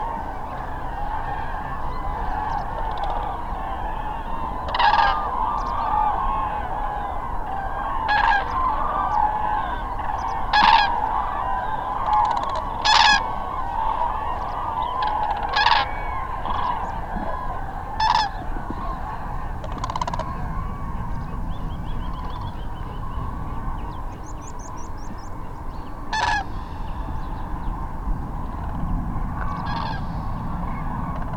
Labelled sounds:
Common Crane (Grus grus)
- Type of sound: call
- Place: Puydarrieux, Hautes-Pyrénées, Languedoc-Roussillon Midi-Pyrénées, France
- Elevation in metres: 280
- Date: 2016-11-28 08:00
- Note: Recorded with Tascam DR05 and amplified parabole Wildtronics, mono model - Normalized with Audacity - 65 - Puydarrieux, lac de Puydarrieux. Le 28 novembre 2016. And MOTALB, ANTPRA